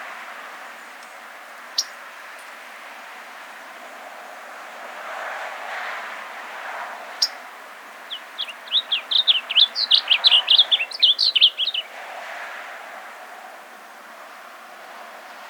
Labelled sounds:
Blue Grosbeak (Passerina caerulea)